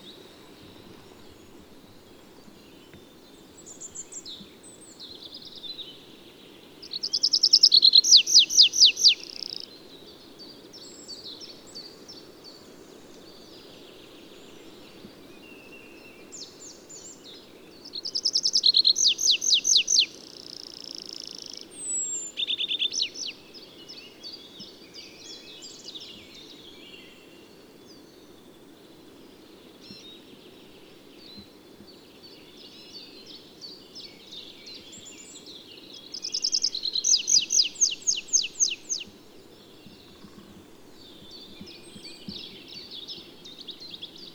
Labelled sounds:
Tree Pipit (Anthus trivialis)
- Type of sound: song